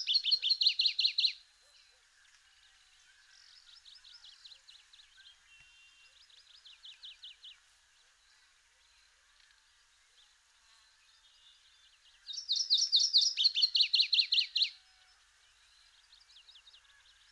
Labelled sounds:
Black-polled Yellowthroat (Geothlypis speciosa)
- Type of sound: song